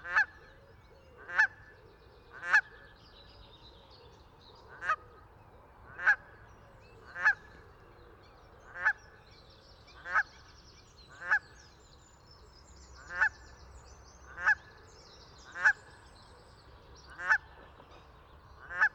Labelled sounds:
Canada Goose (Branta canadensis)
- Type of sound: call